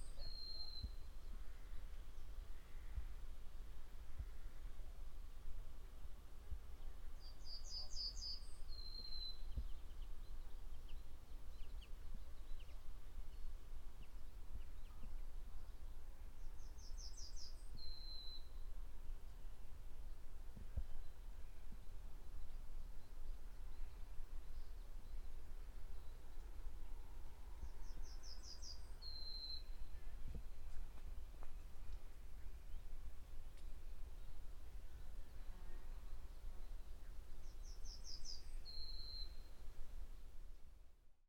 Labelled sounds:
Pine Bunting (Emberiza leucocephalos)
- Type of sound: song